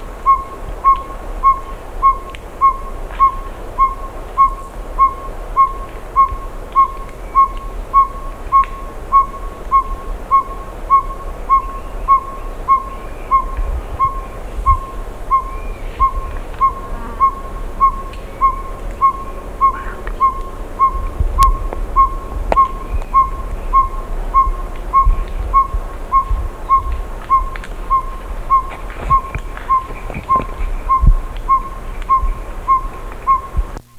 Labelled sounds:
Mountain Pygmy Owl (Glaucidium gnoma)
- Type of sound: song